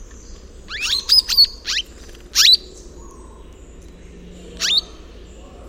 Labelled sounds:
Seychelles Paradise Flycatcher (Terpsiphone corvina)
- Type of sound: call
- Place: La Digue, La Digue, Seychelles
- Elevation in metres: 20
- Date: 2017-10-25 14:30